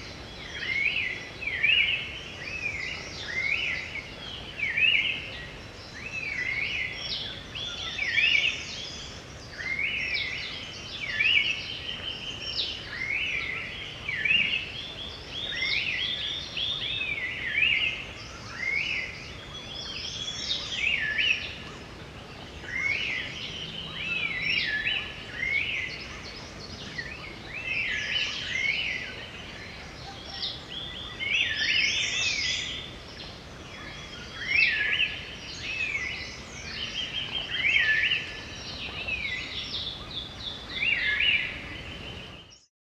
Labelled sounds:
Chestnut-crowned Laughingthrush (Trochalopteron erythrocephalum)
- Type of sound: song